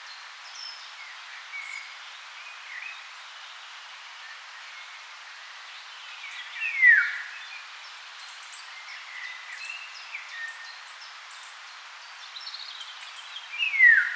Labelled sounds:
Eurasian Golden Oriole (Oriolus oriolus)